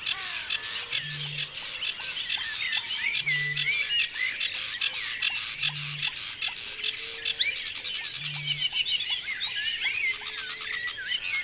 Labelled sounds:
Sedge Warbler (Acrocephalus schoenobaenus)